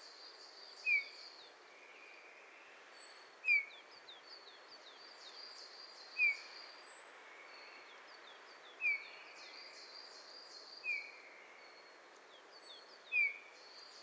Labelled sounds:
Eurasian Bullfinch (Pyrrhula pyrrhula)